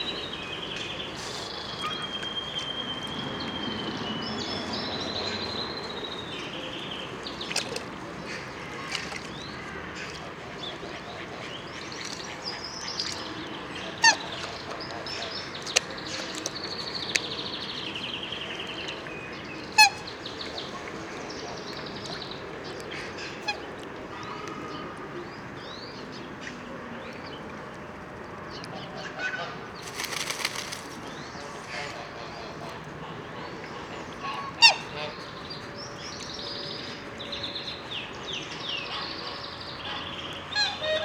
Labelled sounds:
Black Swan (Cygnus atratus)